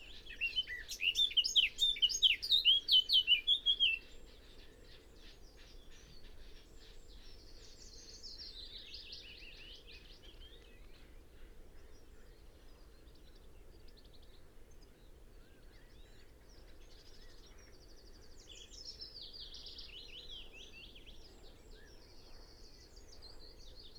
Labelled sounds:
Willow Warbler (Phylloscopus trochilus)
- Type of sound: song